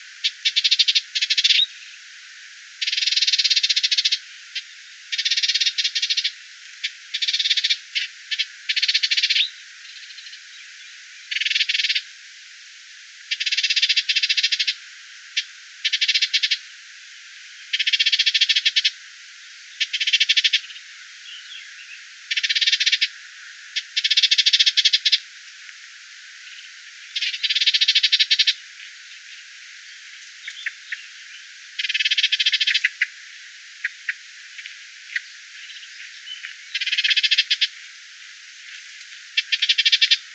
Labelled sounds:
Melodious Warbler (Hippolais polyglotta)
- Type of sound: alarm call
- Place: Momas, Pyrénées-Atlantiques, Aquitaine, France
- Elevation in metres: 150
- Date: 2013-08-09 08:00